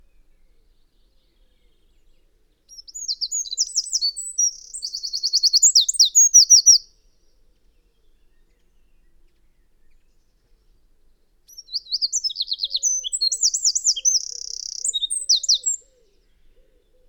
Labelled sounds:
Eurasian Wren (Troglodytes troglodytes)
- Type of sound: song
- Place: Ryedale District (near Helperthorpe), North Yorkshire, England, United Kingdom
- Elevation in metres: 80
- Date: 2011-07-02 07:56